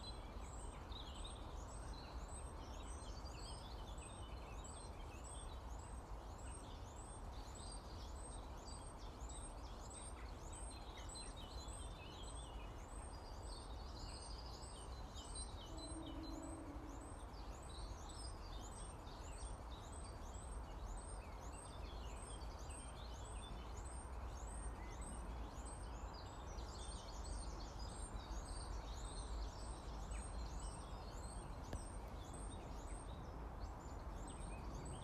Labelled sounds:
Great Tit (Parus major)